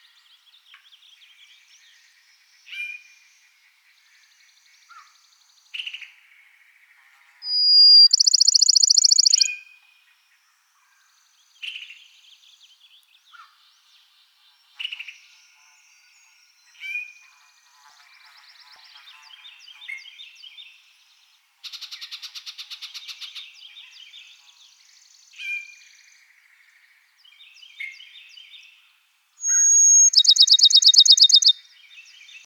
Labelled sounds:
Bachman's Sparrow (Peucaea aestivalis)
- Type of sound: song